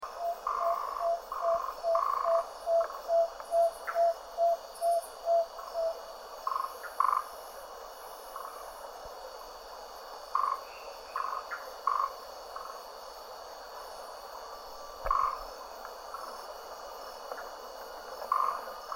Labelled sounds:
Tawny-bellied Screech Owl (Megascops watsonii)
- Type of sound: song
- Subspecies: usta
- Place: Amazonia Lodge, Madre de Dios, Peru
- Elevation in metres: 550
- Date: 2011-11-05 20:30